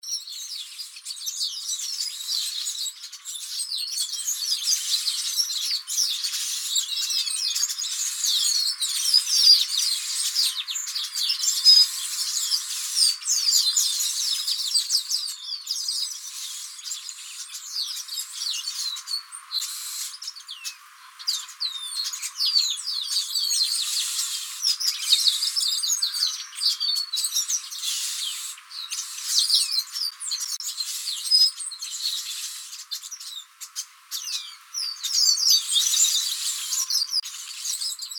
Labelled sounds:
Chestnut-capped Blackbird (Chrysomus ruficapillus)
- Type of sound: song
- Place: Formosa, Formosa, Goiás, Brazil
- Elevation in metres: 900
- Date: 2014-10-23 16:39